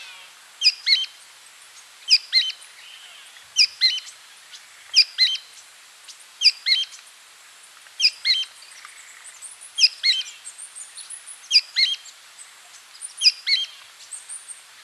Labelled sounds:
Sooty-fronted Spinetail (Synallaxis frontalis)
- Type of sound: song